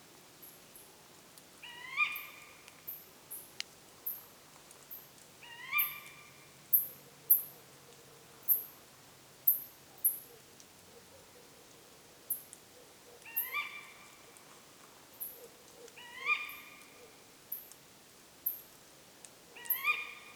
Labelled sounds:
Tawny Owl (Strix aluco)
- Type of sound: call